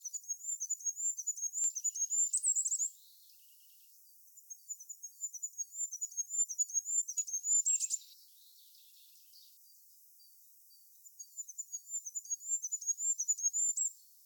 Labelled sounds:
Goldcrest (Regulus regulus)
- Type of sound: song
- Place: Irdning (near Altirdning), Liezen, Steiermark, Austria
- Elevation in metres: 700
- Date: 2023-03-21 12:30
- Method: in the hand